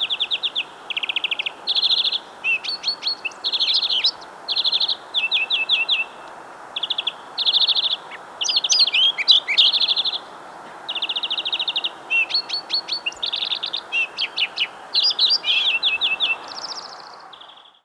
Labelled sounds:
European Greenfinch (Chloris chloris)